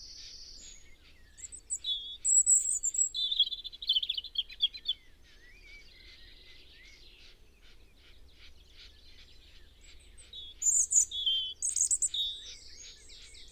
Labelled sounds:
European Robin (Erithacus rubecula)
- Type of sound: song